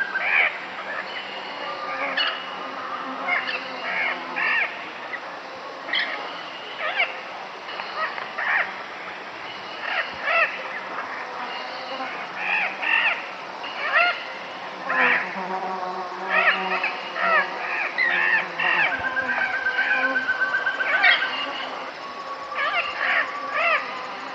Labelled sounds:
Blue-headed Macaw (Primolius couloni)
- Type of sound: call